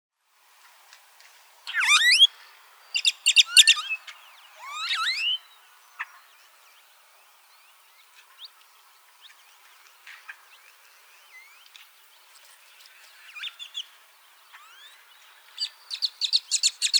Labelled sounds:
Great-tailed Grackle (Quiscalus mexicanus)
- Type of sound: song
- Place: Los Fresnos, Cameron, Texas, United States
- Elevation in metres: 0
- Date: 2011-06-26 11:28